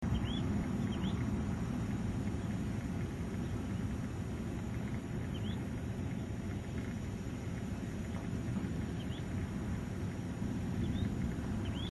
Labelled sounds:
Semipalmated Plover (Charadrius semipalmatus)
- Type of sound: call
- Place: Laguna de José Ignacio, Maldonado, Uruguay
- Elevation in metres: 00
- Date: 2008-06-12 16:02